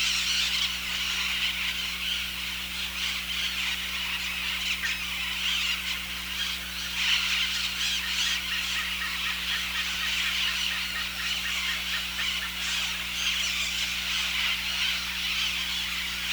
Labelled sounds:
Blue-crowned Parakeet (Thectocercus acuticaudatus)
- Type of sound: flight call